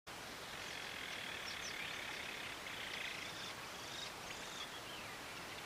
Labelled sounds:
Iberian Magpie (Cyanopica cooki)
- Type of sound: call
- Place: ruta del agua, guillena, sevilla, andalucía, Spain
- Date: 2015-10-04